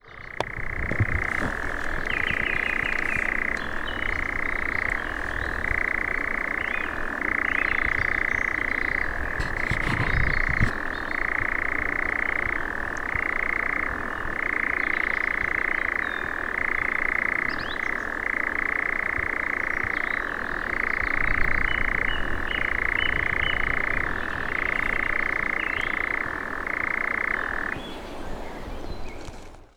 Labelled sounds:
European Nightjar (Caprimulgus europaeus)
- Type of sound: song
- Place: Grimeton, Varberg, Hallands län, Sweden
- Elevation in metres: 100
- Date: 2017-06-04 22:00